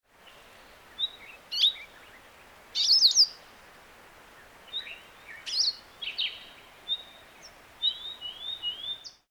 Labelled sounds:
Reichard's Seedeater (Crithagra reichardi)
- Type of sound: call
- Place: Lavushi Manda NP, Muchinga Province, Zambia
- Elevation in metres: 1300
- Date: 2023-09-02